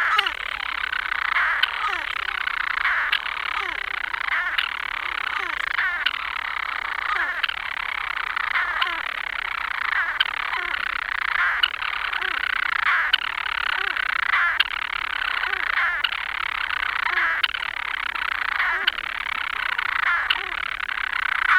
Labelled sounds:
European Storm Petrel (Hydrobates pelagicus)